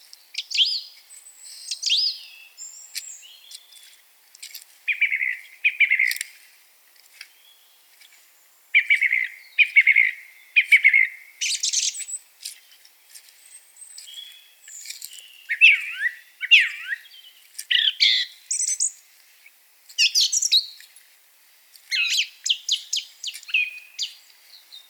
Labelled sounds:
Song Thrush (Turdus philomelos)
- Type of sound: song